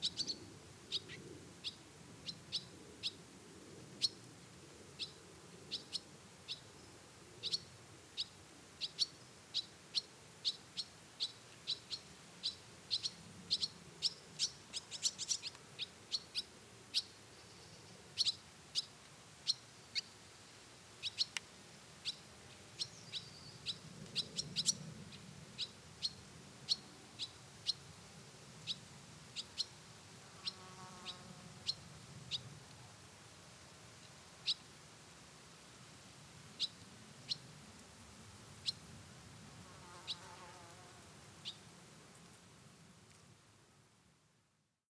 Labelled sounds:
Barn Swallow (Hirundo rustica)